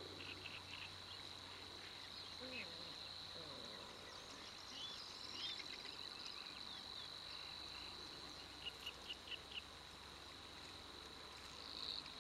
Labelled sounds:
Savi's Warbler (Locustella luscinioides)
- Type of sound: song